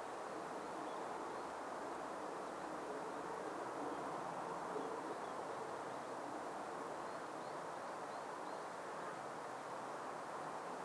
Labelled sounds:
Common Blackbird (Turdus merula)